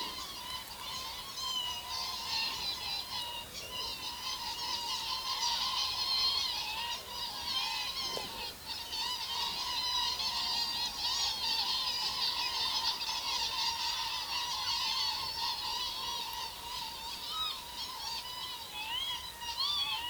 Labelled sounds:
Northern Lapwing (Vanellus vanellus)
- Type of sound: call